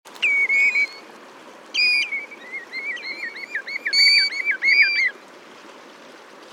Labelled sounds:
Common Redshank (Tringa totanus)
- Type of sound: call, flight call, song
- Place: Lierne, Trøndelag, Norway
- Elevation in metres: 340
- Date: 2020-05-21 23:10